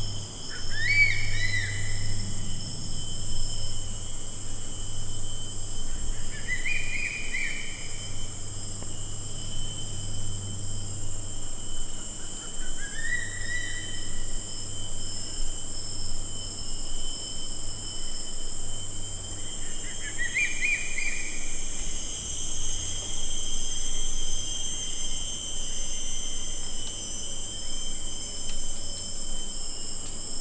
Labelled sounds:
Crested Serpent Eagle (Spilornis cheela)
- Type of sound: duet